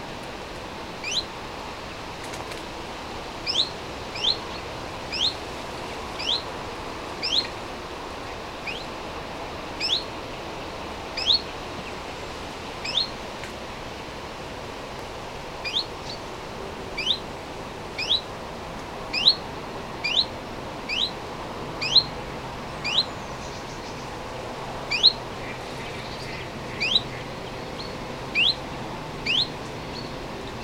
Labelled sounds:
Common Chiffchaff (Phylloscopus collybita)
- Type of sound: call